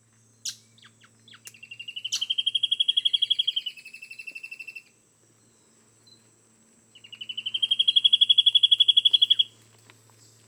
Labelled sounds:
Humaita Antbird (Myrmelastes humaythae)
- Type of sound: call, song
- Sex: male
- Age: adult
- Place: Humaitá, Amazonas, Brazil
- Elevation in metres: 60
- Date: 2023-09-28 06:30